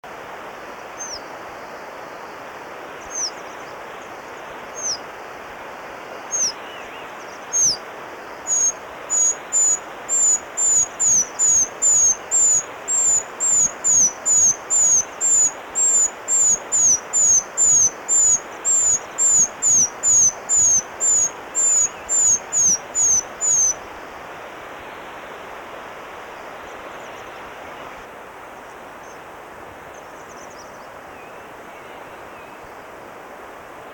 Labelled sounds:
Gould's Shortwing (Heteroxenicus stellatus)
- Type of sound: song
- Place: Sindhupalchok (near Ghyangphedi), Bagmati, Central Development Region, Nepal
- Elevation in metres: 4200
- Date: 1996-05-24 00:00